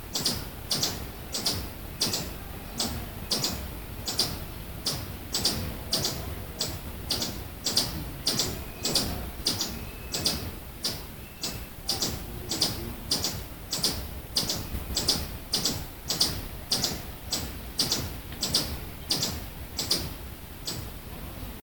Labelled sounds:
Mexican Violetear (Colibri thalassinus)
- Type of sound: song